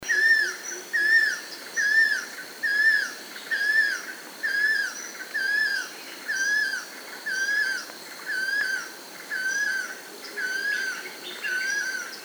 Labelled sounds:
Banded Kingfisher (Lacedo pulchella)
- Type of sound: song
- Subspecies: amabilis
- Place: Cát Tiên National Park, Tân Phú, Dong Nai, Vietnam
- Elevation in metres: 140
- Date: 2014-03-15 07:54